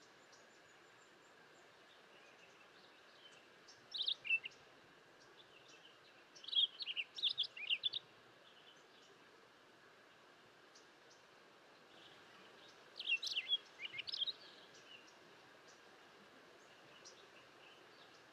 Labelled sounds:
Townsend's Solitaire (Myadestes townsendi)